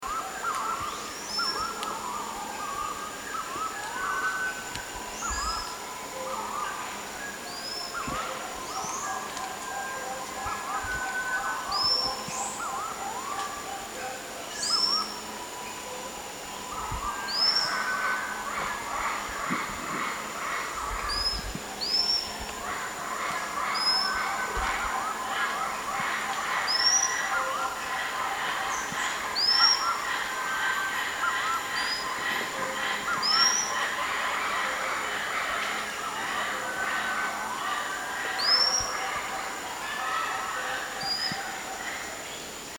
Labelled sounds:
Dusky Purpletuft (Iodopleura fusca)
- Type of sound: call
- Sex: male
- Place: Amajari, State of Roraima, Brazil
- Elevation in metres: 130
- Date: 2019-02-02 07:30